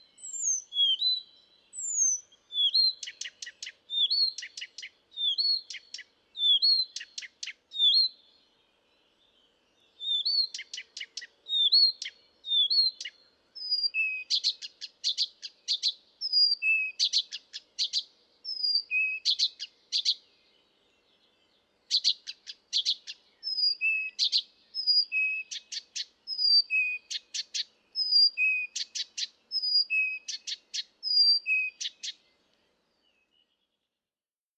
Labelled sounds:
Blyth's Reed Warbler (Acrocephalus dumetorum)
- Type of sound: song